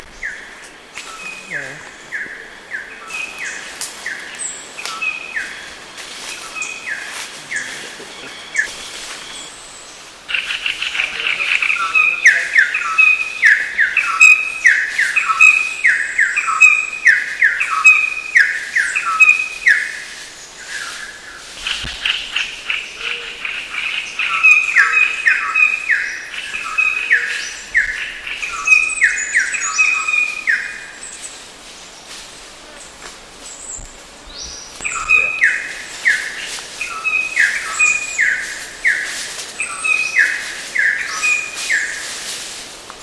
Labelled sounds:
Pied Cuckooshrike (Coracina bicolor)
- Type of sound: call, song
- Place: Tangkoko Nature Reserve, Sulawesi, Indonesia
- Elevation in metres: 20
- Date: 2014-09-17 08:30